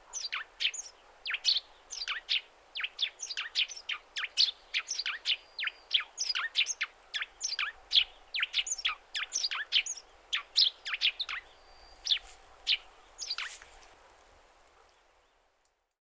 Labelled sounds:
Eurasian Tree Sparrow (Passer montanus)
- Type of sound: song